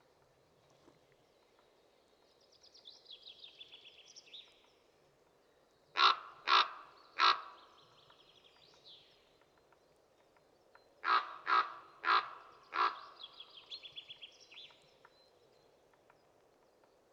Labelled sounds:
Northern Raven (Corvus corax)